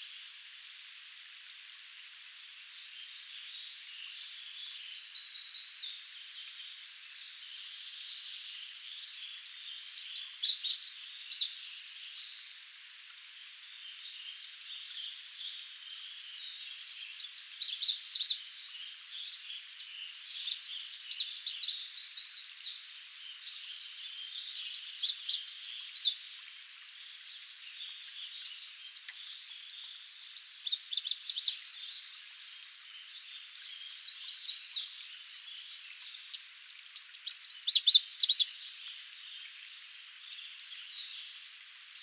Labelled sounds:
Canada Warbler (Cardellina canadensis)
- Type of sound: song